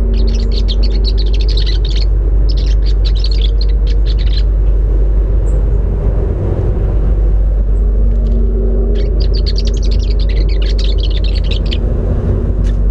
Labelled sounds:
Marsh Wren (Cistothorus palustris)